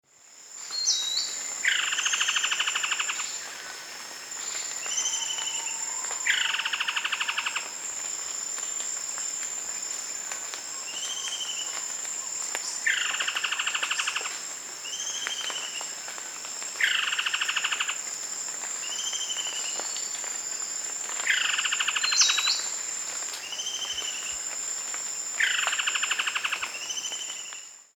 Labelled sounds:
Collared Trogon (Trogon collaris)
- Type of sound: alarm call
- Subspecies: collaris
- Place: French Guiana Roura, Montagne Maripa, French Guiana
- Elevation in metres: 20
- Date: 2010-07-13